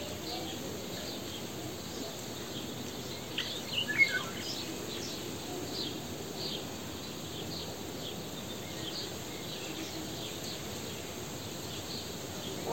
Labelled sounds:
Spotless Starling (Sturnus unicolor)
- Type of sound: imitation, song
- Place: Cuenca Alta del Manzanares (near Soto del Real), Madrid, Comunidad de Madrid, Spain
- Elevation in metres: 950
- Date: 2020-05-27 18:42
- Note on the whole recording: Imitación Oropenmdola. Grabado en urbanización de baja densidad de población con abundante arbolado. Grabación amplificada